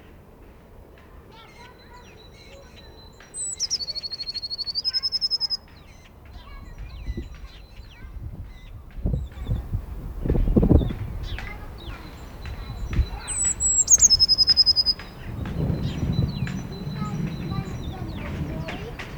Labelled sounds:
Eurasian Blue Tit (Cyanistes caeruleus)
- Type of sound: song